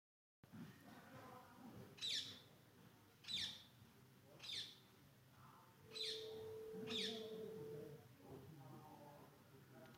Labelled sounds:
Rose-ringed Parakeet (Psittacula krameri)
- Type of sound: call
- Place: Firenze (La Specola), Città Metropolitana di Firenze, Toscana, Italy
- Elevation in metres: 60
- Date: 2020-09-02 10:30